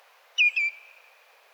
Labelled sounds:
Common Greenshank (Tringa nebularia)
- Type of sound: call
- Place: Görlitz (near Hähnichen), Dresden, Sachsen, Germany
- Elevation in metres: 160
- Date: 2018-08-10 12:30